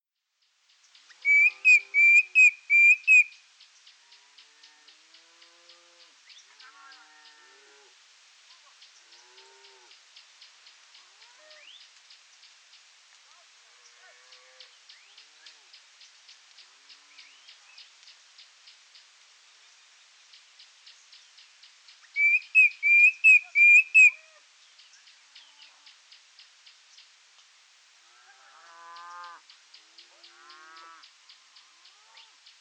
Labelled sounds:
Klaas's Cuckoo (Chrysococcyx klaas)
- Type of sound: song
- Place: Tramore Estate, Banket, Mashonaland West Province, Zimbabwe
- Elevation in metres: 1300
- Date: 1993-01-06 08:50
- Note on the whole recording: A bird sings from within the canopy of a tree in fairly open miombo woodland. Original recording analogue; converted to digital. Recording modified slightly, using high pass and low pass filtering, as well as slight amplification